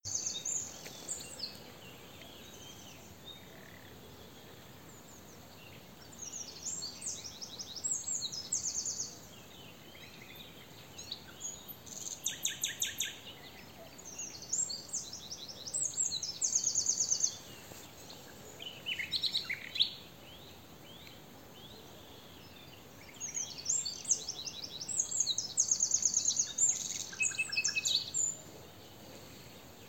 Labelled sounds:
Eurasian Wren (Troglodytes troglodytes)
- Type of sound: song
- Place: Soto del Real - Reserva de la biosfera Cuencas altas de los ríos Manzanares, Lozoya y Guadarrama, Spain
- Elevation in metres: 900
- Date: 2020-05-09 9:10